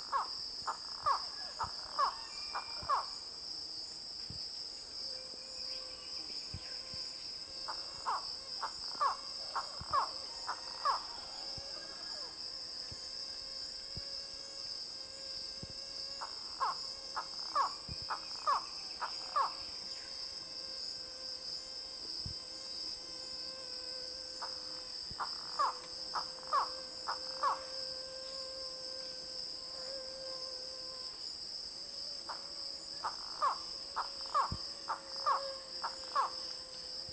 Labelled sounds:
Manu Antbird (Cercomacra manu)